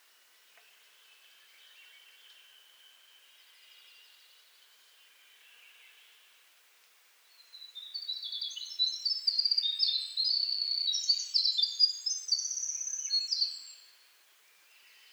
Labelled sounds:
Winter Wren (Troglodytes hiemalis)
- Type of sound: song